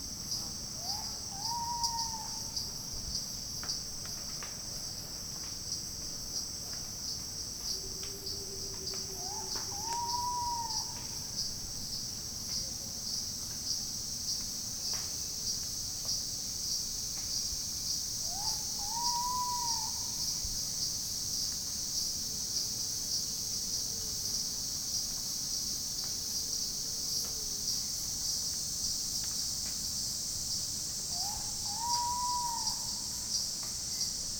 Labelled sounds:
Ivory-breasted Pitta (Pitta maxima)
- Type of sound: song
- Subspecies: maxima
- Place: Foli, Wasile Tengah, Halmahera, Indonesia
- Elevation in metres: 70
- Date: 2014-01-15 14:18